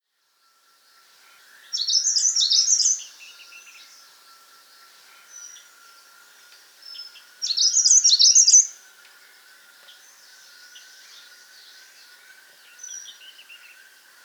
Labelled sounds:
Davison's Leaf Warbler (Phylloscopus intensior)
- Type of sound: song
- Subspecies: muleyitensis
- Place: Doi Inthanon National Park, Summit, Thailand
- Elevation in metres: 2500
- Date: 2021-03-27 07:33
- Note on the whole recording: This individual produced seven variations on its song during this one sequence